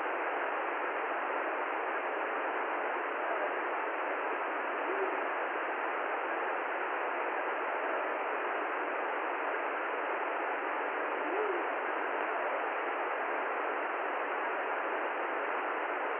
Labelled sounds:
African Wood Owl (Strix woodfordii)
- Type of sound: call